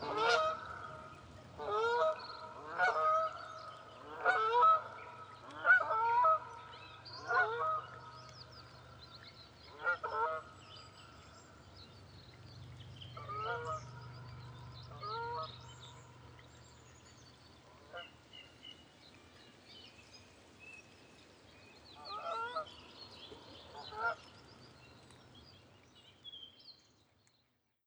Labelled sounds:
Canada Goose (Branta canadensis)
- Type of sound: flight call